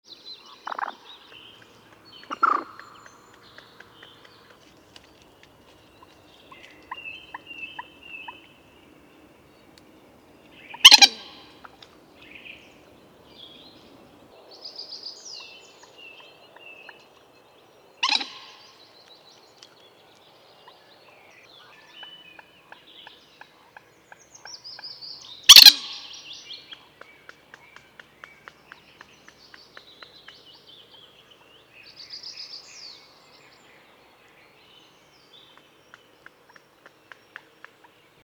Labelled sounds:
Common Moorhen (Gallinula chloropus)
- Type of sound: Call
- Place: Krogstorpsdammen, Mölltorp, Västergötland, Sweden
- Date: 2011-04-23 07:39